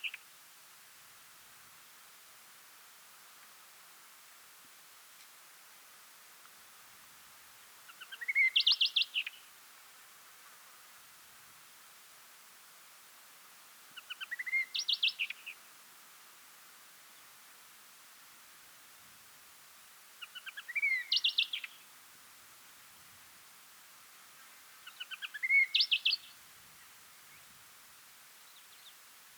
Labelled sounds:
Layard's Warbler (Curruca layardi)
- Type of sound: song
- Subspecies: aridicola
- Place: Koa Dunes to Pofadder, Khâi-Ma Municipality, Namakwa, Northern Cape, South Africa
- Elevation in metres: 1000
- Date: 2019-10-25 11:32